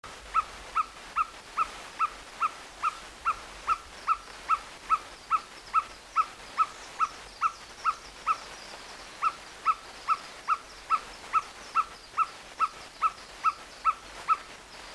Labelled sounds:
Blackish Tapaculo (Scytalopus latrans)
- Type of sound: call
- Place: Reserva Yanacocha, Volcan Pichincha, Pichincha, Ecuador
- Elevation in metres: 3500
- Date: 2017-01-19 10:00
- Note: Natural recording. Unseen bird calling beside trail, ID by voice